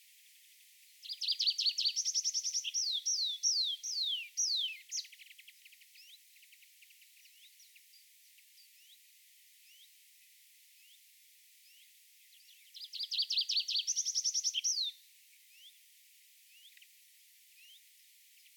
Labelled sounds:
Tree Pipit (Anthus trivialis)